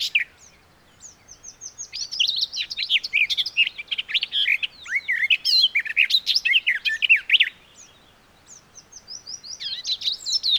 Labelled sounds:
Garden Warbler (Sylvia borin)